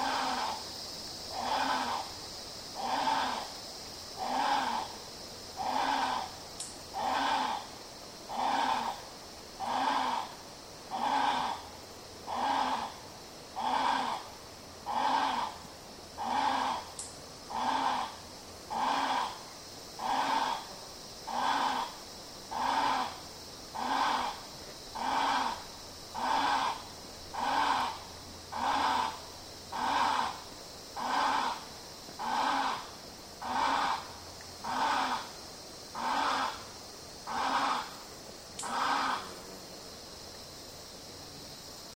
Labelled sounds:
Buff-headed Coucal (Centropus milo)
- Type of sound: call